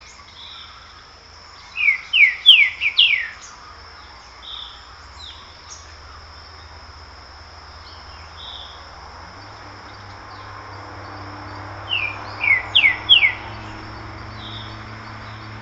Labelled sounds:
Streaked Saltator (Saltator striatipectus)
- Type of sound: song
- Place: La Soledad Tunnel, 20 km NW Barinitas, Barinas, Venezuela
- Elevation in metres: 1700
- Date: 2011-03-02